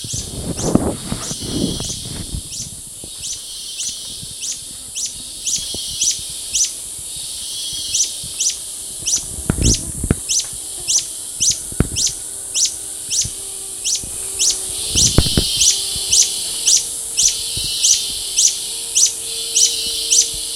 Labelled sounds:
Long-billed Hermit (Phaethornis longirostris)
- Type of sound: song